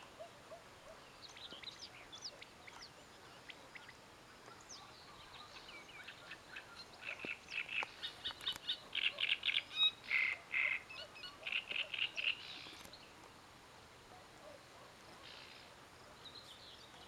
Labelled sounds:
Great Reed Warbler (Acrocephalus arundinaceus)
- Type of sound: song